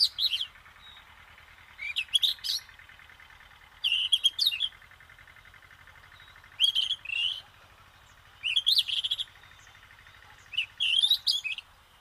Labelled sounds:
Rufous-tailed Scrub Robin (Cercotrichas galactotes)
- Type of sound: song